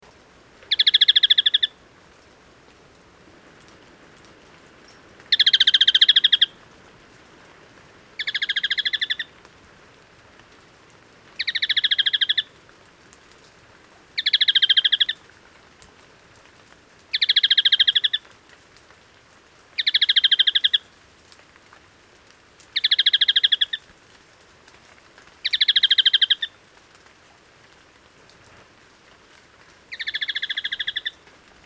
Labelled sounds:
Chusquea Tapaculo (Scytalopus parkeri)
- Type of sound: call
- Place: Ecuador Bosque Protegido Huashapamba, Loja, Ecuador
- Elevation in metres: 2800
- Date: 2010-08-04 07:00